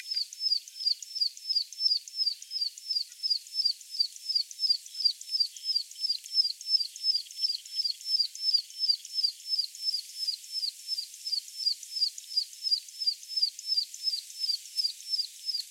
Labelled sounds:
River Prinia (Prinia fluviatilis)
- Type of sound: song
- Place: Saint-Louis, Saint-Louis, Senegal
- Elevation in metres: 0
- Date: 2014-02-24 11:00
- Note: Location approx. lost GPS + hard to find on google earth but right general area